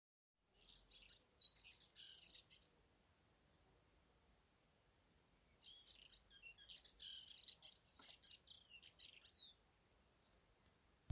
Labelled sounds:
Eastern Subalpine Warbler (Curruca cantillans)
- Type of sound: song
- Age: adult
- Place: San Pietro in Guarano (near Terratelle), Province of Cosenza, Calabria, Italy
- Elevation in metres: 700
- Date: 2021-06-19 06:12